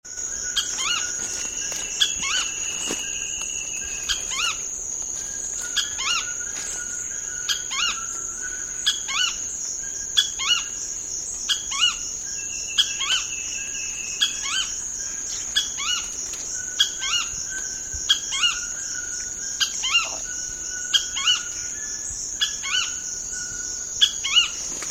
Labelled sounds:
Olive-backed Foliage-gleaner (Automolus infuscatus)
- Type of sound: song
- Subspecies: infuscatus
- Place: Explor Napo Lodge (canopy walkway), Peru
- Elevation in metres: 110
- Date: 2008-11-28 09:00